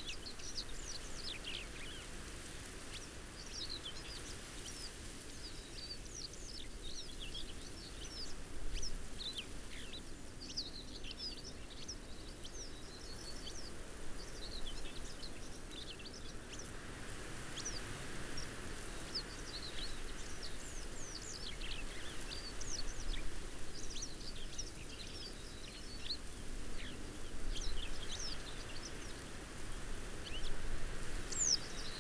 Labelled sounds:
Western Yellow Wagtail (Motacilla flava)